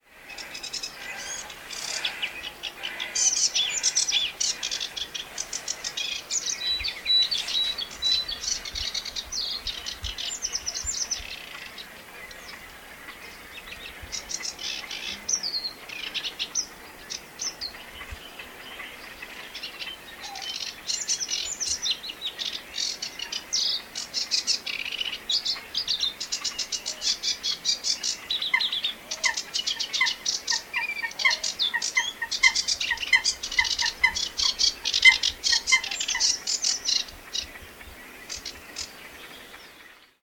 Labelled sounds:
Sedge Warbler (Acrocephalus schoenobaenus)
- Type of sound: song
- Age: adult
- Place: Tenero, Locarno, Ticino, Switzerland
- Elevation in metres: 190
- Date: 2021-04-27 08:22
- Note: Behavior: Migrant singing on stopover site. Modification: slight noise removal, filter curve high pass filtering, normalization and fade in/out with Audacity